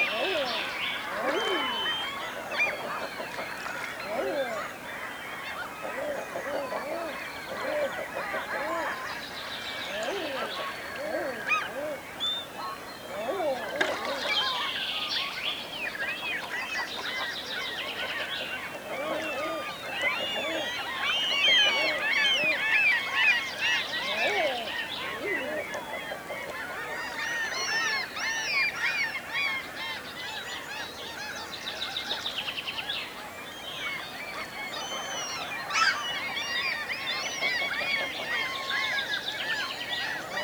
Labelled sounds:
Common Eider (Somateria mollissima)